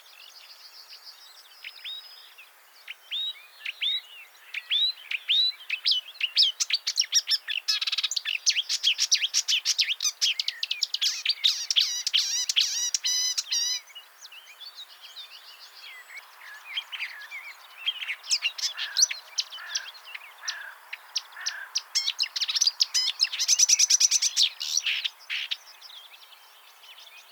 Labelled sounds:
Marsh Warbler (Acrocephalus palustris)